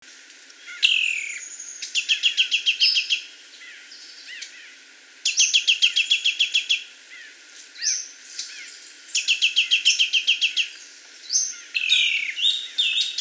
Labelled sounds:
Spot-backed Antshrike (Hypoedaleus guttatus)
- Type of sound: call
- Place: São Miguel Arcanjo, São Paulo, Brazil
- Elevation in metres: 800
- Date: 2020-06-16 06:30
- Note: FCF 2834